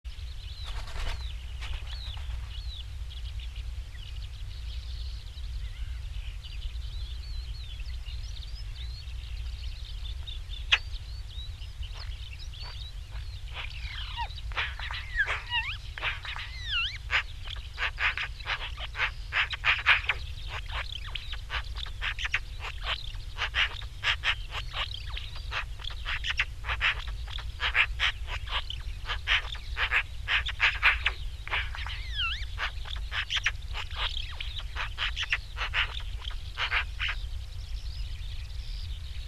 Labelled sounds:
Eurasian Magpie (Pica pica)
- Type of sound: song
- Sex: male
- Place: el planerón, belchite, zaragoza, aragón, Spain
- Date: 2017-04-25
- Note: Macho posado en un matorral de taray en una zona de estepa